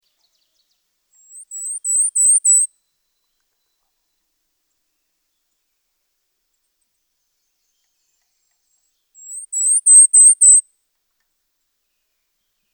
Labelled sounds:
Cape May Warbler (Setophaga tigrina)
- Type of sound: song
- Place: Stony River Road, Lake Co., Minnesota, United States
- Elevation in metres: 575
- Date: 2012-06-06 10:00
- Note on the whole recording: natural vocalization; song from a bird high in a Black spruce tree in spruce forest with a good number of birches and tamaracks